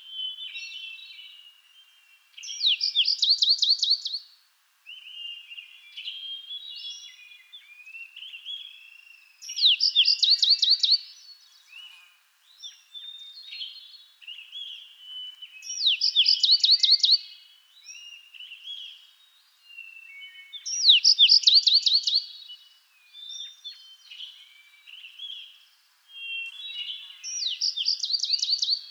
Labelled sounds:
Yellow-eyed Junco (Junco phaeonotus)
- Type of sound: song